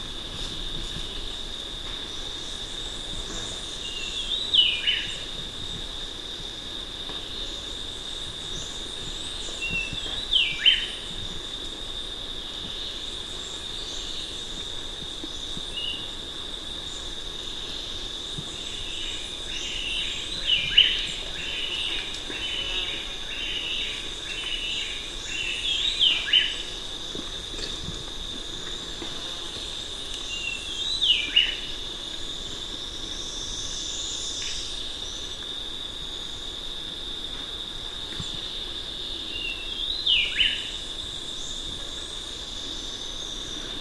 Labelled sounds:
Speckle-breasted Wren (Pheugopedius sclateri)
- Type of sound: call
- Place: Alto torres a Alto Montañitas, Colombia
- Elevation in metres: 1600
- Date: 2022-05-16 13:00